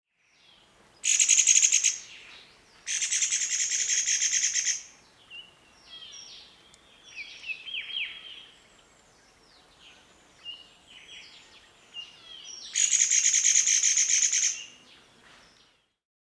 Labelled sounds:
Rufous Sibia (Heterophasia capistrata)
- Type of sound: call
- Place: Shivapuri National Park, Kathmandu, Bagmati Province, Nepal
- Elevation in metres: 2400
- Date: 2023-03-14 09:30